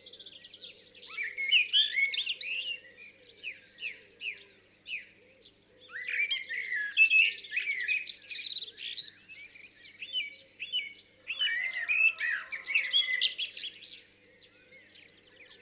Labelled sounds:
Common Blackbird (Turdus merula)
- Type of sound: song